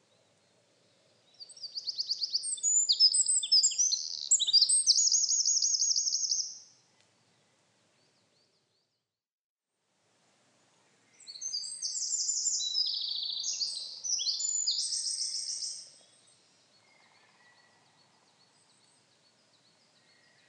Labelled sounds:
Eurasian Wren (Troglodytes troglodytes)
- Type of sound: song